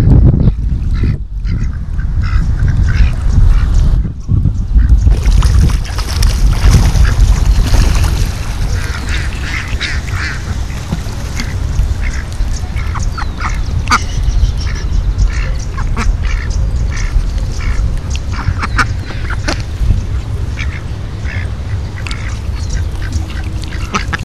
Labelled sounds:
Mallard (Anas platyrhynchos)
- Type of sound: call